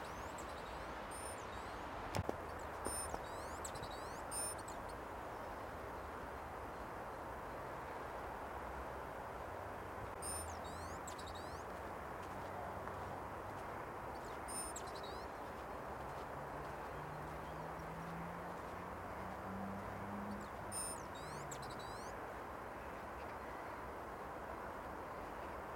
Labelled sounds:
Great Tit (Parus major)